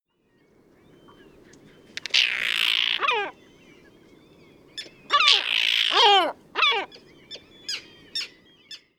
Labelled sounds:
Great Black-backed Gull (Larus marinus)
- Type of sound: call
- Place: Skjelsviksjøen, Bindal Municipality, Nordland, Norway
- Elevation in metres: 0
- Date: 2021-06-03 19:05
- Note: A pair in breeding territory